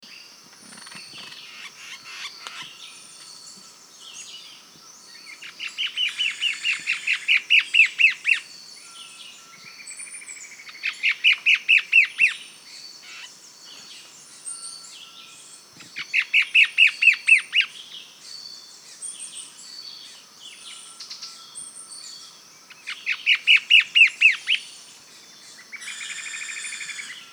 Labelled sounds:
Silvery-flanked Antwren (Myrmotherula luctuosa)
- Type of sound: song
- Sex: female, male
- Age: adult
- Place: RPPN Estação Veracel, Santa Cruz Cabrália, Bahia, Brazil
- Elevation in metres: 90
- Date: 2019-09-28 05:30